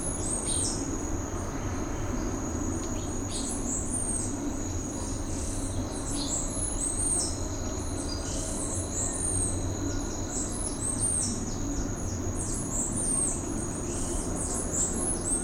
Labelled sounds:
Black-headed Brushfinch (Arremon atricapillus)